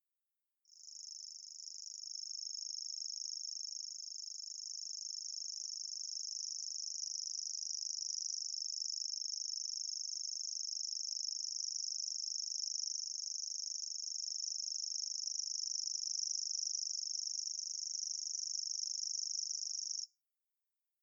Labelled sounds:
Common Grasshopper Warbler (Locustella naevia)
- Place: Beaucouzé, Maine-et-Loire, Pays de la Loire, France
- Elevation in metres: 30
- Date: 2020-04-18 17:30